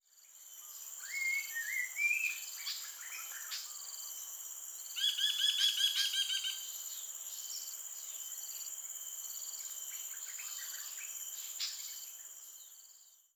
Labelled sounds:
Rufous Woodpecker (Micropternus brachyurus)
- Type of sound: song
- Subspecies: badius
- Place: Johor Bahru District (near Johor Bahru), Johor, Malaysia
- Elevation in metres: 0
- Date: 2023-05-13 09:00